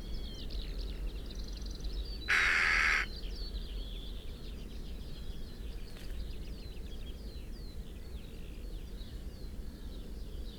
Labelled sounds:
Western Jackdaw (Coloeus monedula)
- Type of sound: call